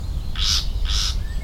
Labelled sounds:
Common Nightingale (Luscinia megarhynchos)
- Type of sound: alarm call, call, grating call
- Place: Arrondissement de Poitiers (near Liniers), Vienne, Nouvelle-Aquitaine, France
- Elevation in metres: 120
- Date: 2023-06-23 08:30